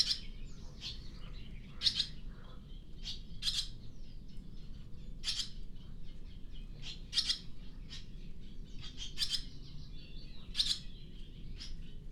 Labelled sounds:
Barn Swallow (Hirundo rustica)